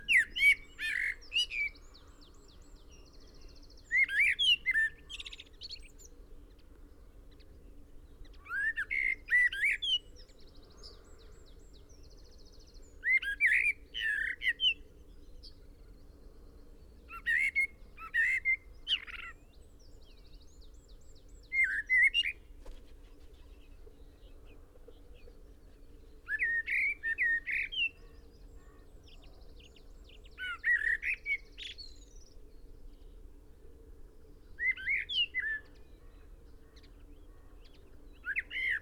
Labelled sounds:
Common Blackbird (Turdus merula)
- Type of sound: song
- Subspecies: merula
- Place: Ryedale District (near Helperthorpe), North Yorkshire, England, United Kingdom
- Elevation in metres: 80
- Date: 2019-04-02 06:44